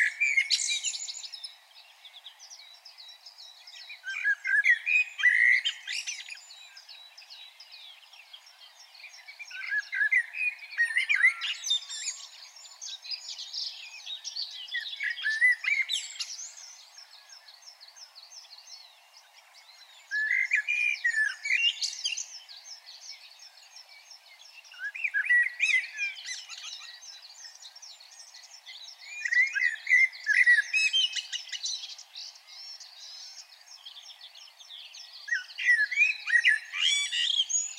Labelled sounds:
Common Blackbird (Turdus merula)
- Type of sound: song